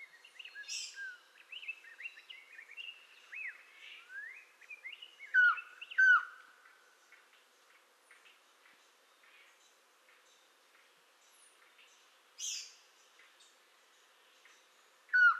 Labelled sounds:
Collared Trogon (Trogon collaris)
- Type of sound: song